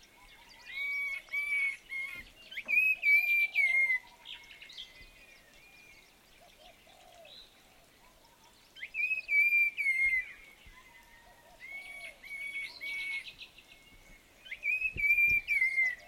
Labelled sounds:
Spectacled Barwing (Actinodura ramsayi)